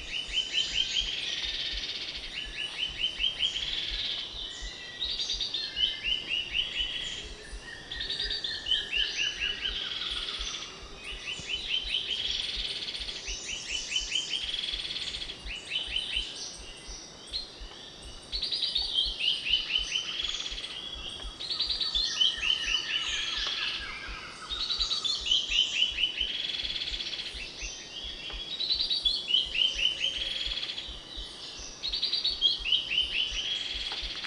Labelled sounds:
Black-tailed Leaftosser (Sclerurus caudacutus)
- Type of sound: call